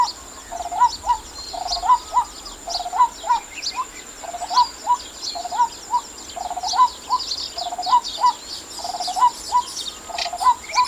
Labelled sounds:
White-breasted Waterhen (Amaurornis phoenicurus)
- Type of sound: call
- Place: Lat Krabang, Thailand
- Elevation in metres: 0
- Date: 2019-03-21 07:00